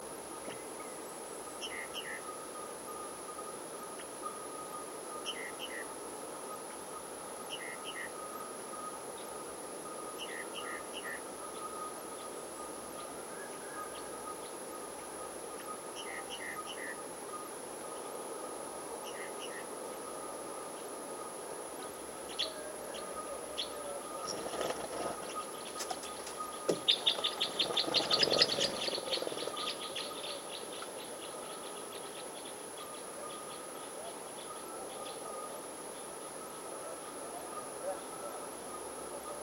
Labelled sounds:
Red Crossbill (Loxia curvirostra)
- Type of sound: call, flight call
- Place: Hansmyra, Straumsbukta, Norway
- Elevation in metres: 90
- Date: 2019-08-24 05:30
- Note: Zoom H6 Telinga Pro-X overnight 48 hour recording, uncertain ID on this Crossbill. Possible two-barred?